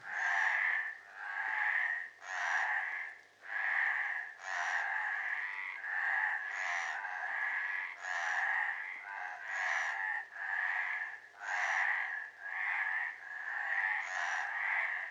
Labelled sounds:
Mediterranean Tree Frog (Hyla meridionalis)
- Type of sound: advertisement call
- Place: Ria-Sirach, Pyrénées-Orientales, Occitanie, France
- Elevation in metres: 500
- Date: 2021-05-13 08:00